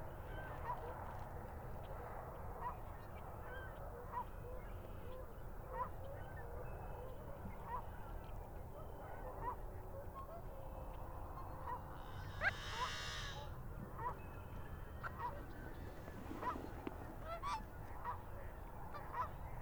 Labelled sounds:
Yellow-headed Blackbird (Xanthocephalus xanthocephalus)
- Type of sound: song